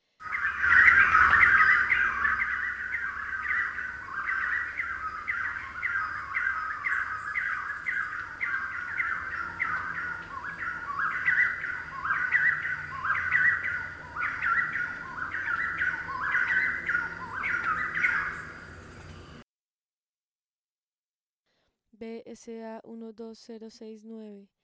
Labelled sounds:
Chestnut Wood Quail (Odontophorus hyperythrus)
- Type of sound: song
- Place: Reserva privada Yotoco, Yotoco, Valle del Cauca, Colombia
- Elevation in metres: 1400
- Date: 2003-02-17